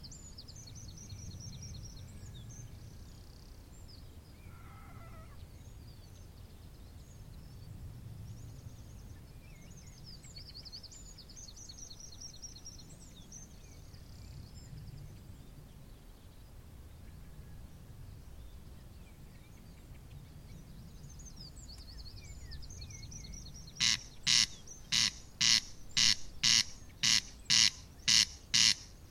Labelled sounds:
Corn Crake (Crex crex)
- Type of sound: call
- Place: Inishbofin, County Galway, Ireland
- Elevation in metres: 20
- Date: 2015-06-05 07:00
- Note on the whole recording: This recording, as also in XC179943, contains the growl (0:04) that is occasionally uttered by a Corncrake. Any time that I have heard the growl, I know that the source is a male Corncrake because the bird then follows up the sound with craking. I do not know whether a female Corncrake might produce the sound too. I have no idea about the function of the call. I am fortunate in that I can listen quite closely to hidden male Corncrakes. Sometimes long silent gaps - of several minutes - pass between bursts of craking and during this 'silent time' the growl is far from frequent and may not occur at all. Moreover, it does not appear to be a preamble to calling, even when calling commences not long after a growl. The only tenuous idea that might explain the purpose of the sound arose when I used my own voice to try and stimulate a Corncrake to crake back at me. Over the course of several imitations, this particular male 'growled' immediately after I stopped. The impression was that the bird was prompted to growl by the unseen presence of a 'rival'. Unless within 10m - or less - the growl is unlikely to be heard. So it is not loud: just a low murmur. The recording was made on Inishbofin, an island west of Co. Galway. As is typical on Irish islands, the Corncrake was calling (0:23) from among nettles and was close to a stone wall and an abandoned cottage. The echo can be heard bouncing off the stonework and suggests that a second bird is calling in the distance. Indeed, if you listen to the very last (faint) note you can distinguish it as an echo of the penultimate real note